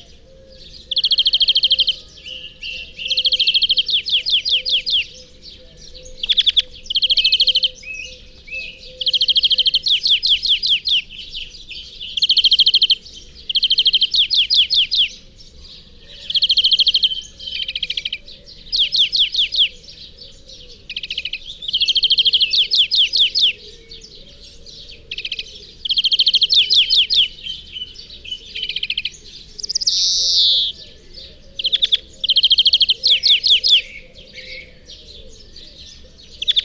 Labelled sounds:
European Greenfinch (Chloris chloris)